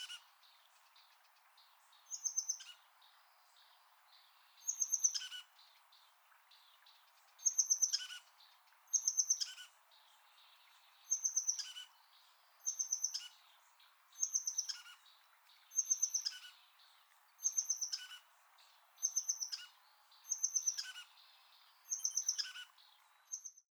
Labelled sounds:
Oak Titmouse (Baeolophus inornatus)